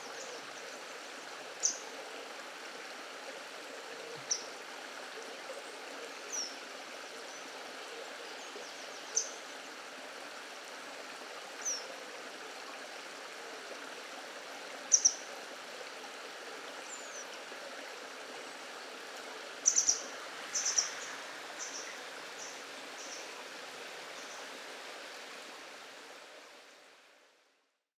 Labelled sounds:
Grey Wagtail (Motacilla cinerea)
- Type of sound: call